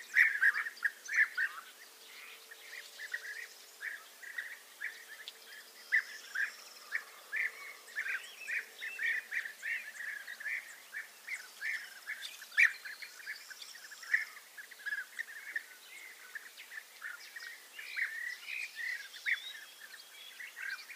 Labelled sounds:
European Bee-eater (Merops apiaster)